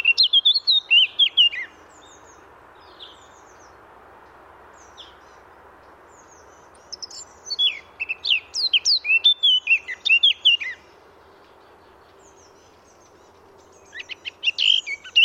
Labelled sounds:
Eurasian Blackcap (Sylvia atricapilla)
- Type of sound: song